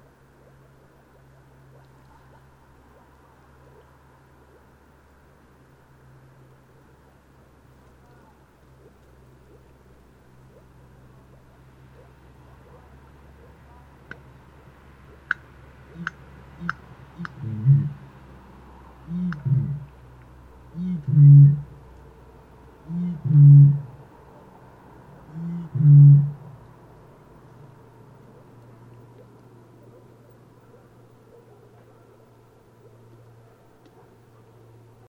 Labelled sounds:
Eurasian Bittern (Botaurus stellaris)
- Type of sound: song